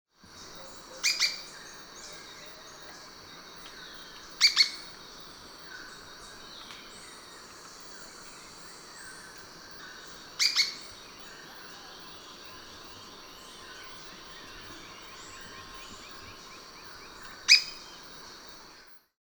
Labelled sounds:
White-throated Spadebill (Platyrinchus mystaceus)
- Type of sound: call
- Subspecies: zamorae
- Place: Wildsumaco, 5km NW Guagua Sumaco, Napo, Ecuador
- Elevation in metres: 1450
- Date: 2011-01-26 8:45